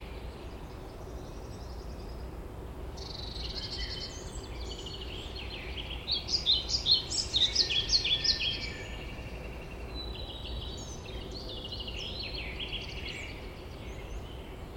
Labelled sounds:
European Pied Flycatcher (Ficedula hypoleuca)
- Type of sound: song
- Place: Berlin, Berlin, Germany
- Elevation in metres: 70
- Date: 2011-04-28 00:00